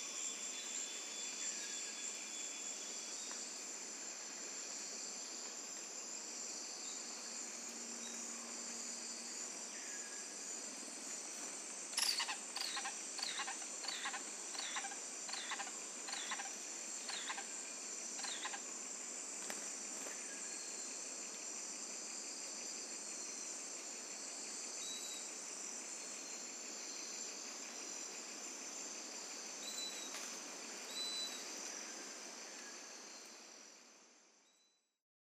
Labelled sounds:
White-chested Puffbird (Malacoptila fusca)
- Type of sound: song